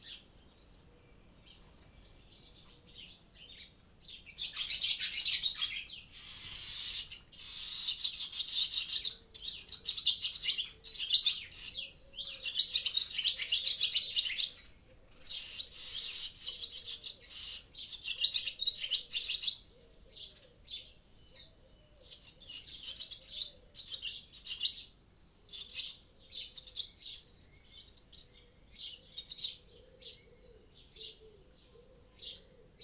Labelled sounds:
Barn Swallow (Hirundo rustica)
- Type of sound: song
- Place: Ryedale District (near Helperthorpe), North Yorkshire, England, United Kingdom
- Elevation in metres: 80
- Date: 2015-05-16 05:04
- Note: Swallow song ... not filtered ... integral mics of an LS11